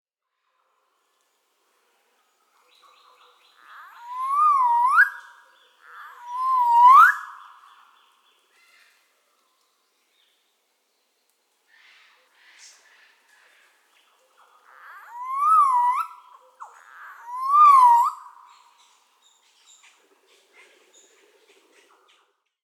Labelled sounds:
Magnificent Riflebird (Ptiloris magnificus)
- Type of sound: song
- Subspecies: alberti
- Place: Old Coen Track, Iron Range National Park, Queensland, Australia
- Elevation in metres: 40
- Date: 2018-08-28 06:30
- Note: Two double-note song phrases. Gap shortened between calls